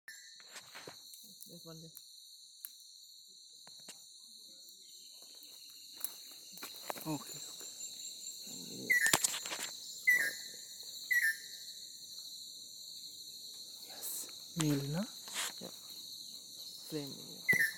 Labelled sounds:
Greater Racket-tailed Drongo (Dicrurus paradiseus)
- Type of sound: call
- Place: Tambdi Surla, Bhagwan Mahaveer Wildlife Sanctuary, Goa, India
- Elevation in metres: 190
- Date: 2017-09-16 06:58